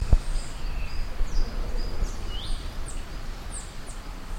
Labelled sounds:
Loja Tyrannulet (Zimmerius flavidifrons)
- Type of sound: call
- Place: Cerro La Cruz o Pata Grande, Pinas, El Oro Province., Ecuador
- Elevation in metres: 1000
- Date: 2012-06-10